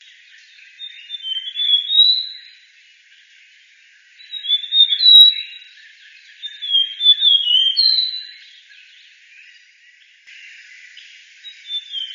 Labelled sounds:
Bocage's Akalat (Sheppardia bocagei)
- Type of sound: song
- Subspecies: ilyai
- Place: Sitebe/Sifuta Mountains, Mbala Stream, Tanzania
- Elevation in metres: 1700
- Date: 2005-12-13 13:32
- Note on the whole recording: Singing from riverine forest along the Mbala Stream in the Sitebe/Sifuta mountains